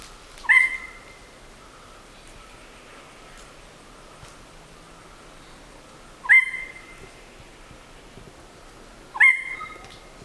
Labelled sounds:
Black-hooded Oriole (Oriolus xanthornus)
- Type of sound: call
- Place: Porora, India
- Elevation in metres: 50
- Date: 2023-05-06 12:18